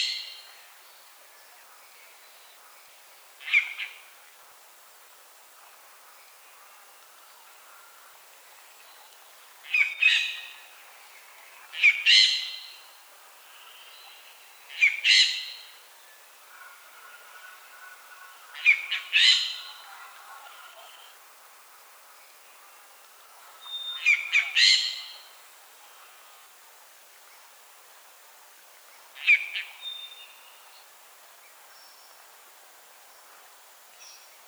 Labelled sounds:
Blue-throated Roller (Eurystomus gularis)
- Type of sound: call